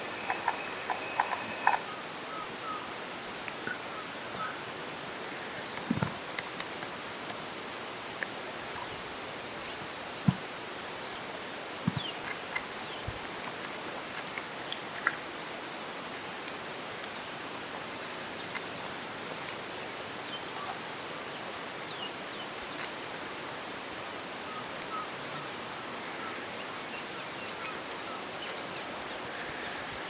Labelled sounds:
Black-masked Finch (Coryphaspiza melanotis)
- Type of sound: call
- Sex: male
- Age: adult
- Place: Alto Paraíso de Goiás, Alto Paraíso de Goiás, Goiás, Brazil
- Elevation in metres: 1200
- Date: 2021-06-22 7:27